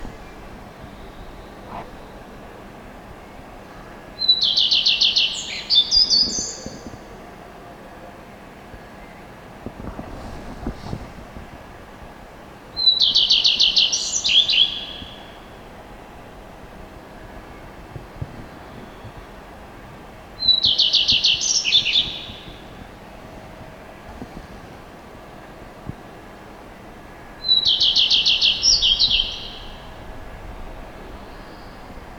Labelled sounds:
Common Redstart (Phoenicurus phoenicurus)
- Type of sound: song
- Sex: male
- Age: adult
- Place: Chalon-sur-Saône, Saône-et-Loire, Bourgogne-Franche-Comté, France
- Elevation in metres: 180
- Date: 2020-04-24 05:30